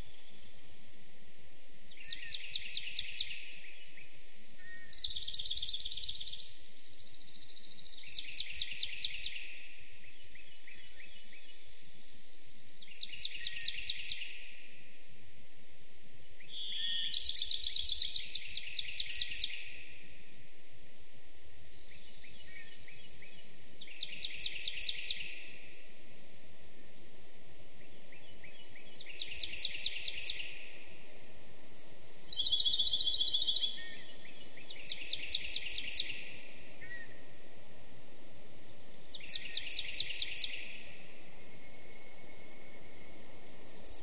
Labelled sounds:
Bachman's Sparrow (Peucaea aestivalis)
- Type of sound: song